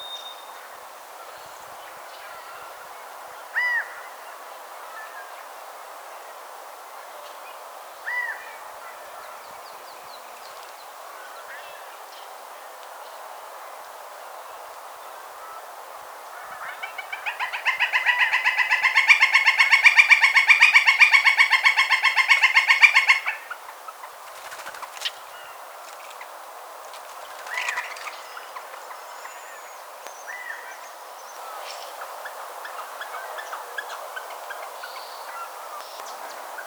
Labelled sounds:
Northern Flicker (Colaptes auratus)